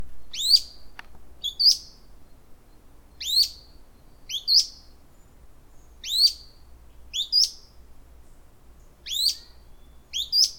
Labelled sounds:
Grey-bellied Spinetail (Synallaxis cinerascens)
- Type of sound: song
- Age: adult
- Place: Lambari, State of Minas Gerais, Brazil
- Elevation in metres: 1100
- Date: 2024-04-22 12:29